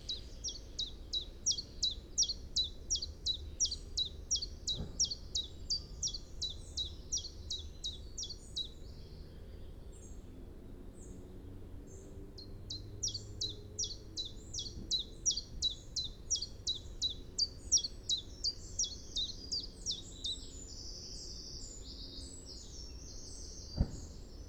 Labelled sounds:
Common Chiffchaff (Phylloscopus collybita)
- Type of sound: song